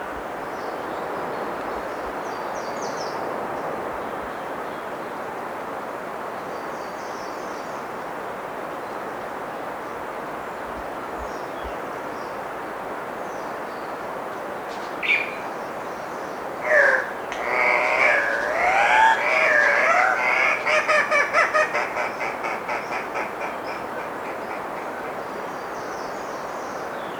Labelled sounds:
Andean Cock-of-the-rock (Rupicola peruvianus)
- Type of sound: lekking